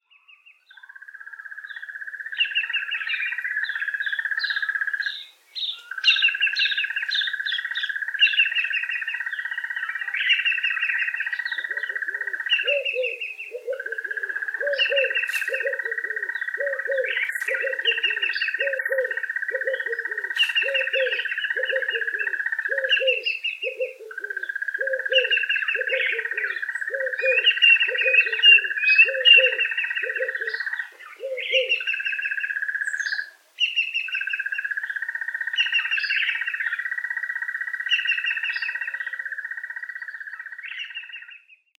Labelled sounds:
Red-eyed Dove (Streptopelia semitorquata)
- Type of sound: call
- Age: adult
- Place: City of Matlosana (near Klerksdorp), Southern DC, North West, South Africa
- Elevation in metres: 1400
- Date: 2021-10-17 05:00
- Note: Calling from woody entrance to reserve